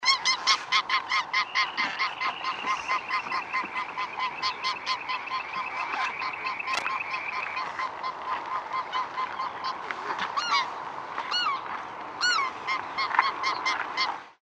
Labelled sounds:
Greater White-fronted Goose (Anser albifrons)
- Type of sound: call
- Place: Barrow, North Slope, Alaska, United States
- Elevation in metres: 0
- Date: 2016-06-11 16:00